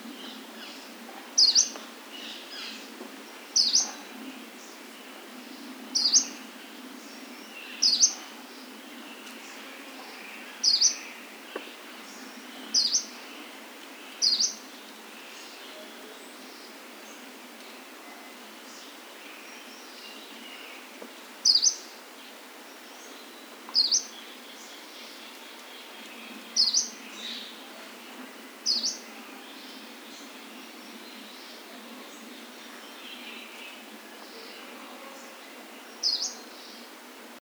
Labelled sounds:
Hume's Leaf Warbler (Phylloscopus humei)
- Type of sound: call